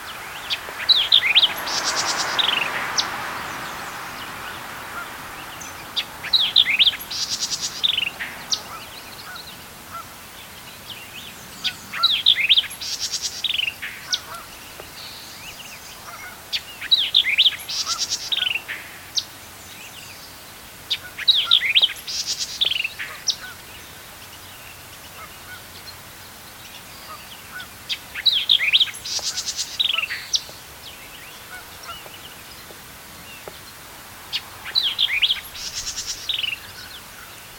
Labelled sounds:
White-eyed Vireo (Vireo griseus)
- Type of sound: song
- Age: adult
- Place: Sandy Hook, Monmouth Co., NJ, United States
- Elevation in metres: 0
- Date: 2020-05-15 07:00